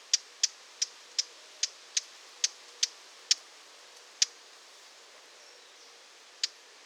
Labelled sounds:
Eurasian Blackcap (Sylvia atricapilla)
- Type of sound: call
- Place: Marck, Pas-de-Calais, Hauts-de-France, France
- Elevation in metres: 0
- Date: 2021-09-05 07:00